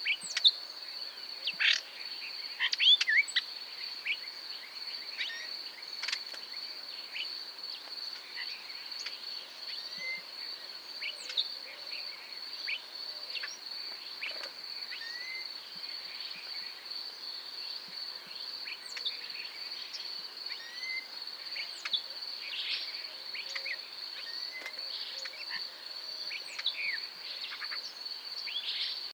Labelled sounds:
Hooded Oriole (Icterus cucullatus)
- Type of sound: dawn song